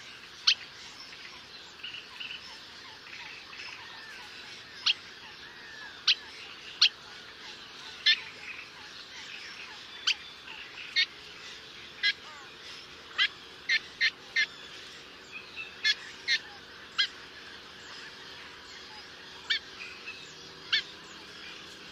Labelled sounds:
African Reed Warbler (Acrocephalus baeticatus)
- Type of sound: song